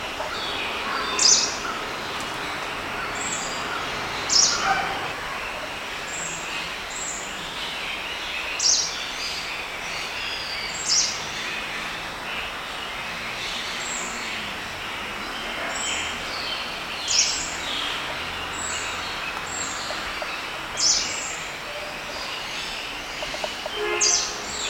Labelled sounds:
Green Warbler (Phylloscopus nitidus)
- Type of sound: call
- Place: Kitulgala, Kegalle, Sabaragamuwa Province, Sri Lanka
- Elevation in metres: 80
- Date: 2016-12-02 07:00